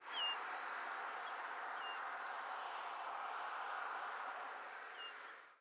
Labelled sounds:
Eurasian Bullfinch (Pyrrhula pyrrhula)
- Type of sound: call
- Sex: male
- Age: adult
- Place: Rosguill peninsula, County Donegal, Donegal, Ireland
- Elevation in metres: 100
- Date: 2020-07-12 11:00
- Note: Very faint calls of male from roadside wires; at least one other bird in area but not determined whether female or juvenile